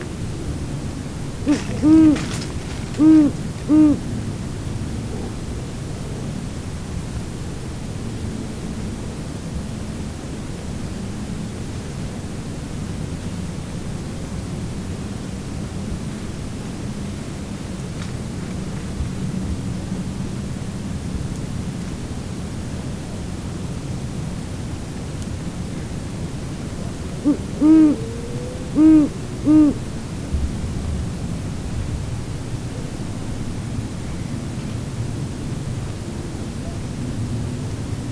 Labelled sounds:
Great Horned Owl (Bubo virginianus)
- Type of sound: call
- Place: Chaney Trail/2N50 intersection, Angeles National Forest, Los Angeles County, California, United States
- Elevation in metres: 650
- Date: 2018-03-06 19:20